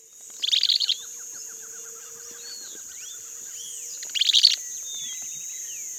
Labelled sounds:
Tawny-crowned Pygmy Tyrant (Euscarthmus meloryphus)
- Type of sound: song
- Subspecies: fulviceps
- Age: adult
- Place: Quebrada Upaquihua, San Martin dept., Peru
- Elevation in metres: 260
- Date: 2022-11-08 08:00